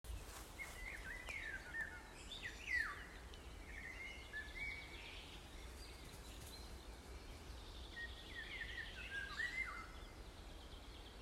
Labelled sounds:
Eurasian Golden Oriole (Oriolus oriolus)
- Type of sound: alarm call, song
- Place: Ås kyrka (near Ottenby), Mörbylånga Municipality, Kalmar län, Sweden
- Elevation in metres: 10
- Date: 2021-06-17 20:10